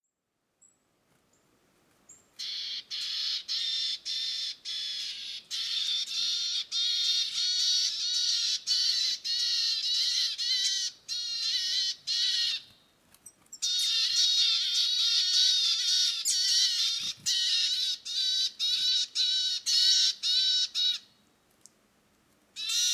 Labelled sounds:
Willow Tit (Poecile montanus)
- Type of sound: call
- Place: Stor-Bränntjärnmyran, Vindeln Municipality, Västerbottens län, Sweden
- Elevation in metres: 220
- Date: 2021-10-11 08:00